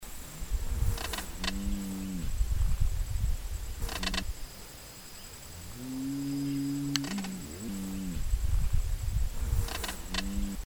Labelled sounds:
Crested Caracara (Caracara plancus)
- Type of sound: song
- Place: Laguna del Guio, Morelia, Caquetá, Colombia
- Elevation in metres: 260
- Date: 2021-03-06 16:30